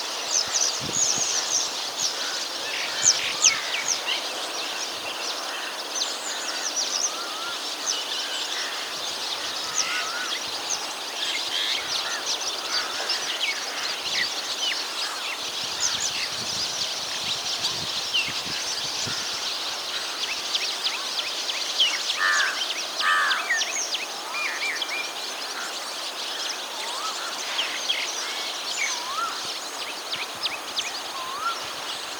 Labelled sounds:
Barn Swallow (Hirundo rustica)
- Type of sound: call
- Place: Kerawalapitiya Dump, Sri Lanka
- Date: 2022-03-10 07:28
- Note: Huge roost of >1000 birds